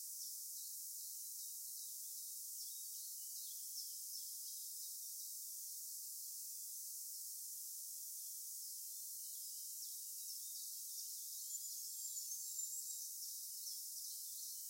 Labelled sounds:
Goldcrest (Regulus regulus)
- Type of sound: song